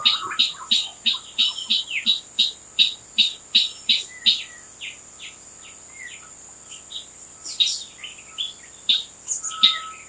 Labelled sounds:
Slaty-breasted Rail (Lewinia striata)
- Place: Kranji Marshes (near Singapore), Singapore
- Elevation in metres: 10
- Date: 2021-05-23 09:45
- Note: Recording amplified. Bird hidden in the bushes at ground level